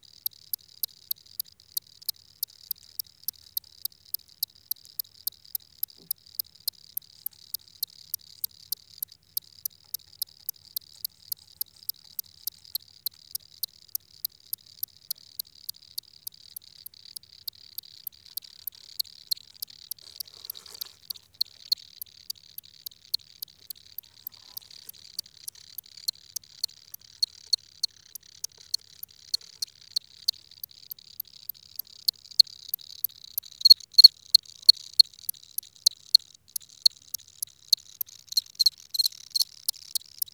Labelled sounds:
Field Cricket (Gryllus campestris)
- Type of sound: courtship song